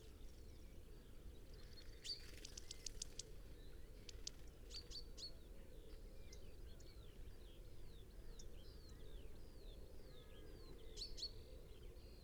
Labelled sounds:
Corn Bunting (Emberiza calandra)
- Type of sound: call, flight call
- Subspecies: calandra
- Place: Ryedale District (near West Lutton), North Yorkshire, England, United Kingdom
- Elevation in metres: 100
- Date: 2022-03-26 06:11